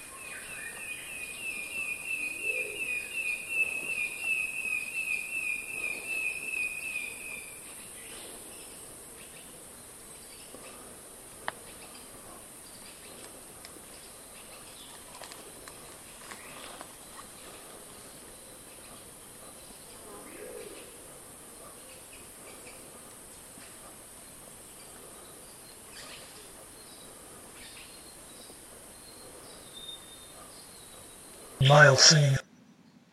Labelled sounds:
Grey-capped Cicadabird (Edolisoma remotum)